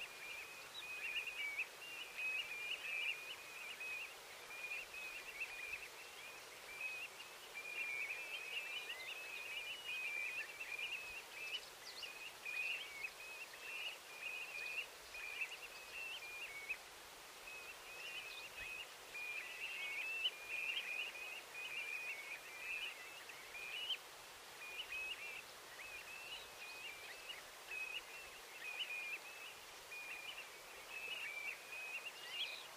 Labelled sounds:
Common Ringed Plover (Charadrius hiaticula)